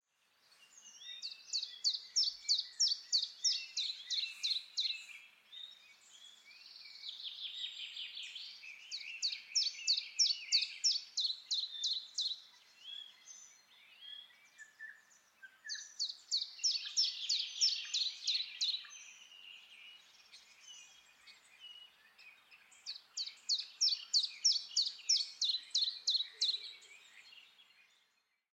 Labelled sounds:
Common Chiffchaff (Phylloscopus collybita)
- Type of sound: song
- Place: Kudowa-Zdrój, Powiat kłodzki, Dolnośląskie, Poland
- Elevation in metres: 380
- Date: 2023-04-22 08:00